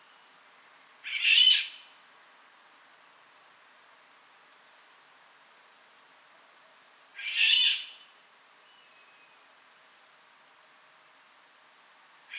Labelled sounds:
Eurasian Golden Oriole (Oriolus oriolus)
- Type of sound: call
- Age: juvenile
- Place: Pont-Saint-Esprit, Gard, Occitanie, France
- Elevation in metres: 80
- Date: 2017-07-30 10:00